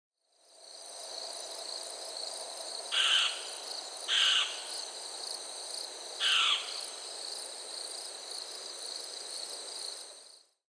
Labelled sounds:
Australian Owlet-nightjar (Aegotheles cristatus)
- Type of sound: call
- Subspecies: cristatus
- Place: Koombooloomba, Tablelands Regional, Queensland, Australia
- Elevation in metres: 700
- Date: 2020-01-18 23:00